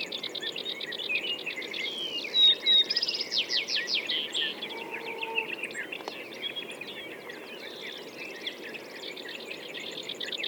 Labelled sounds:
Vesper Sparrow (Pooecetes gramineus)
- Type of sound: song